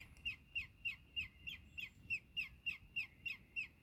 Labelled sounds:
Greater Yellowlegs (Tringa melanoleuca)
- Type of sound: alarm call
- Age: adult
- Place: Pacific Rim National Park, Lovekin Rock Parking Lot, British Columbia, Canada
- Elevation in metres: 10
- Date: 2022-09-25 18:00